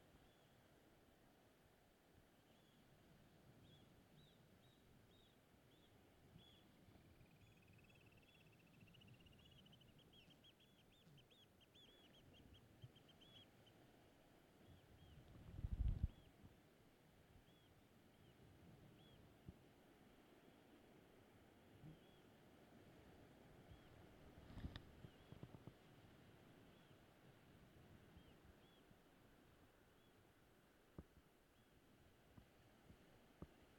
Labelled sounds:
Eurasian Oystercatcher (Haematopus ostralegus)
- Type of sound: call
- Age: adult
- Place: Isle of Rum, Scotland, United Kingdom
- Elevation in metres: 0
- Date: 2021-03-15 10:56